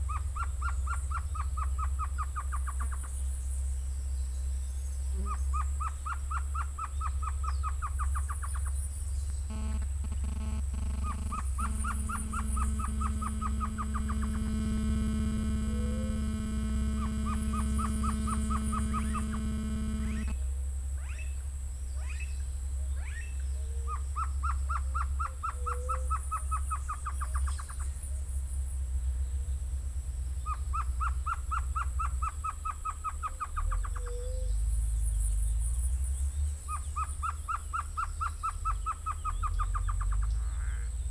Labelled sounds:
Great Antshrike (Taraba major)
- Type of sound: song